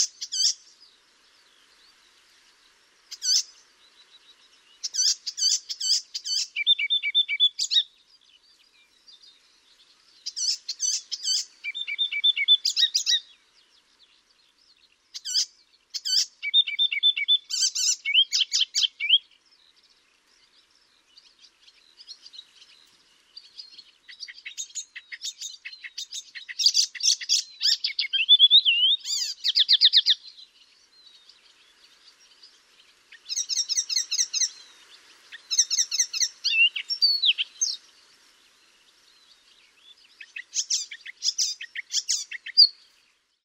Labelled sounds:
Icterine Warbler (Hippolais icterina)
- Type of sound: song